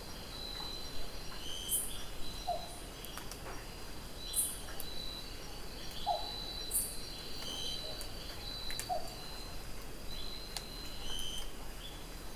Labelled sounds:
Luzon Hawk-Owl (Ninox philippensis)
- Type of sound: call